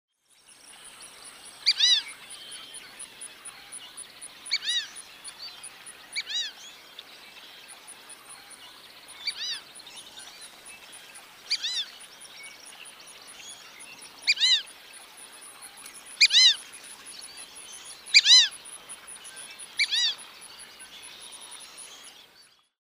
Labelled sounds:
Fulvous Whistling Duck (Dendrocygna bicolor)
- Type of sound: flight call
- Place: Lake Apopka Wildlife Drive, Orange County, Florida, United States
- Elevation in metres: 20
- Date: 2018-05-13 12:30